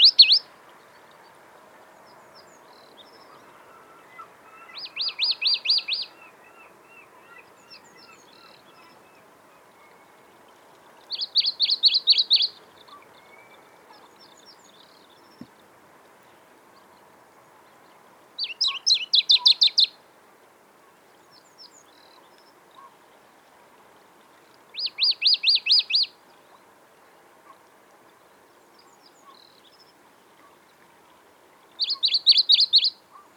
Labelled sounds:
Dusky Warbler (Phylloscopus fuscatus)
- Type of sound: song